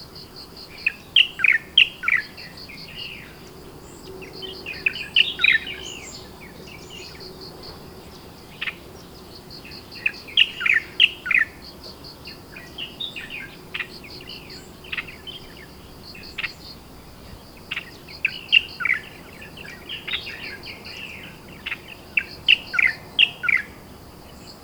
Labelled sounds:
Light-vented Bulbul (Pycnonotus sinensis)
- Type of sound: call